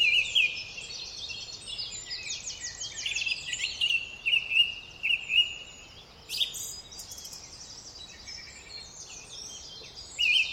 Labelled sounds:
Song Thrush (Turdus philomelos)
- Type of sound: song